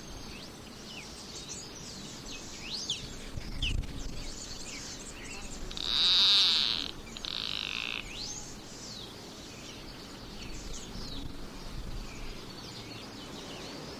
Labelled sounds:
White-tipped Plantcutter (Phytotoma rutila)
- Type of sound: song